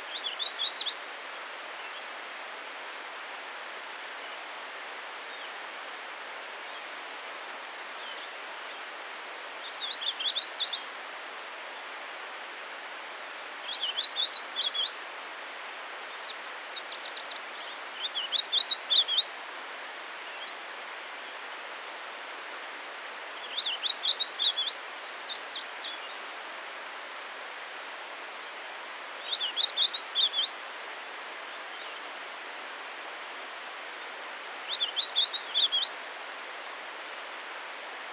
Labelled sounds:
Brown-capped Vireo (Vireo leucophrys)
- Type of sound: song